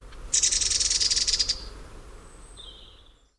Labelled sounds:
Eurasian Wren (Troglodytes troglodytes)
- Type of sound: alarm call
- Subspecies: koenigi
- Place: Corte, Corsica, France
- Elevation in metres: 550
- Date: 2011-03-31 11:00